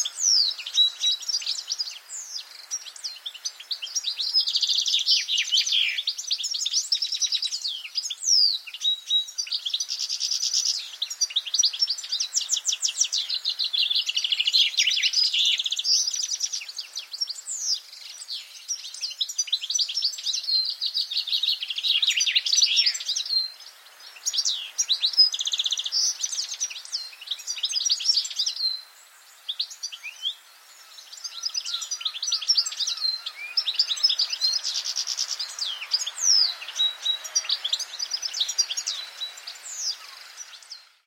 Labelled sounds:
European Goldfinch (Carduelis carduelis)
- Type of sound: song